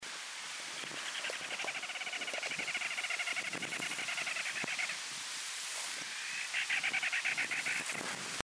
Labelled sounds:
Black Rail (Laterallus jamaicensis)
- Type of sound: call
- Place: Broussard Beach, Cameron, Louisiana, United States
- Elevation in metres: 0
- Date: 2013-05-04 05:00